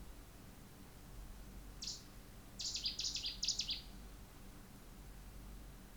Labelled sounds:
Cetti's Warbler (Cettia cetti)
- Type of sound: song
- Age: adult
- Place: Episkopi, Paphos, Cyprus
- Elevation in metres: 160
- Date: 2024-03-18 02:58